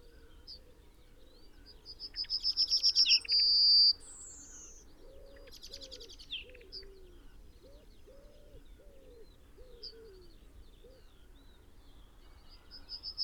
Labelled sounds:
Yellowhammer (Emberiza citrinella)
- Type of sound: song